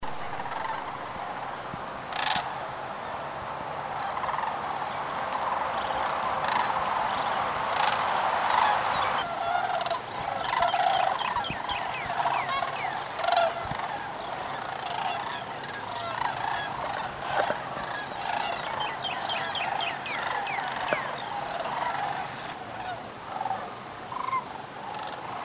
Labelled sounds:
Sandhill Crane (Antigone canadensis)
- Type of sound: call
- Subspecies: tabida
- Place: Blythe Ferry Goose Management Area, Birchwood, Tennessee, United States
- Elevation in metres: 100
- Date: 2008-11-30